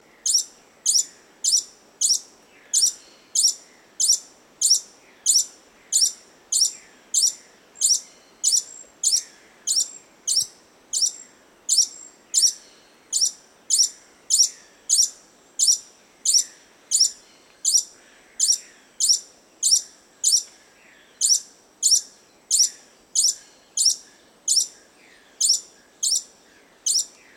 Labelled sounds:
Long-billed Hermit (Phaethornis longirostris)
- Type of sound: song
- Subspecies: cephalus
- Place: Achiote Road, Colón Province, Panama
- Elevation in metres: 30
- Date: 2019-02-10 09:30